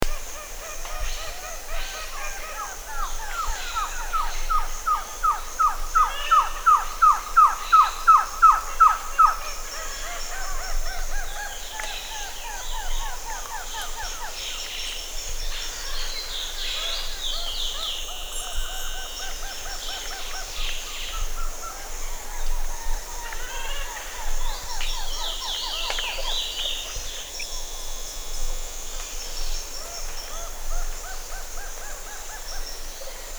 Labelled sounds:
Green-backed Trogon (Trogon viridis)
- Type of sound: canto
- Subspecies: viridis
- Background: Myiozetetes luteiventris (Cf.)
- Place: Abunã - Transecto 10 - MD, Porto Velho-RO, Rondônia, Brazil
- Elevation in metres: 105
- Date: 2015-11-08 07:30
- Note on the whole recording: habitat:Amazônia - Campinarana; recorder:Sony PCM-M10; microphone:Sennheiser ME-066; volume setting:6.; weather:Ensolarado